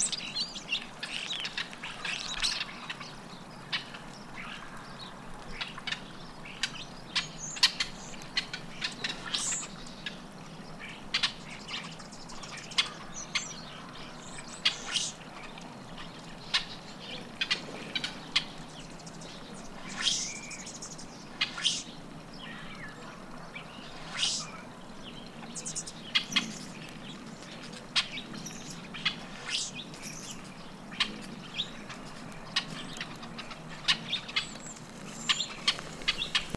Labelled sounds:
Brewer's Blackbird (Euphagus cyanocephalus)